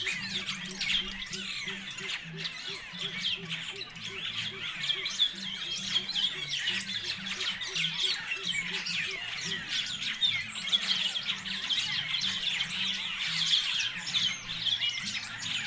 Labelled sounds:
Greater Blue-eared Starling (Lamprotornis chalybaeus)